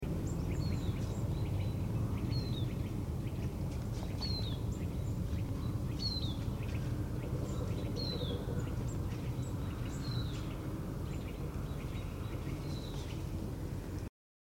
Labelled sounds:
Eurasian Siskin (Spinus spinus)
- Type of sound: call
- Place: Le Montellier, Ain, Auvergne-Rhône-Alpes, France
- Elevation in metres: 280
- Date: 2018-12-28 08:30